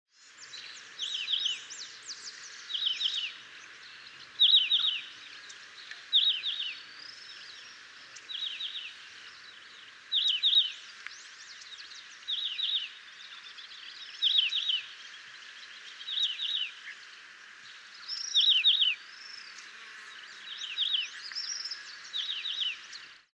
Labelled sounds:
Many-colored Chaco Finch (Saltatricula multicolor)